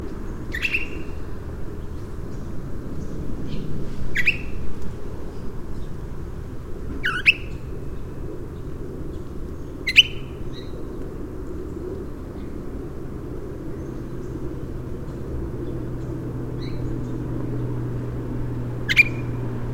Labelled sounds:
Blue Mockingbird (Melanotis caerulescens)
- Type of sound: call
- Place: Mx, Distrito Federal, Lomas de Bezares, Calle Colina, Mexico
- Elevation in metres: 2400
- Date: 2013-09-28 08:30
- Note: perched front of us, before leave the street to go farther